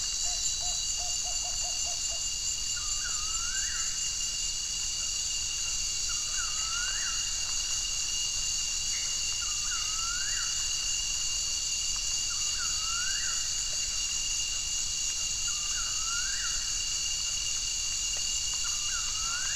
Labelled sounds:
Silky-tailed Nightjar (Antrostomus sericocaudatus)